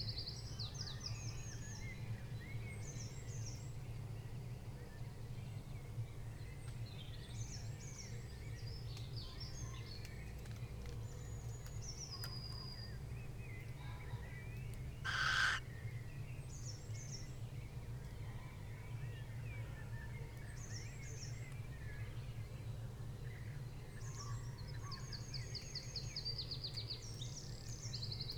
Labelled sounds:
Little Owl (Athene noctua)
- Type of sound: call